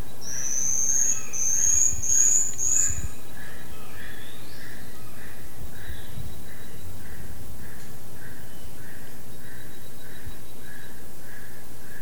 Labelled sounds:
Eye-ringed Flatbill (Rhynchocyclus brevirostris)
- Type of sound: song